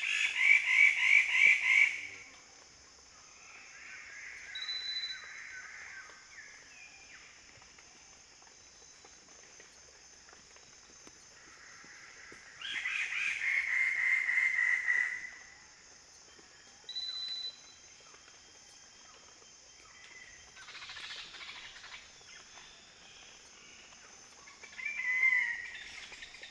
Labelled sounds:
Standardwing (Semioptera wallacii)
- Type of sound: song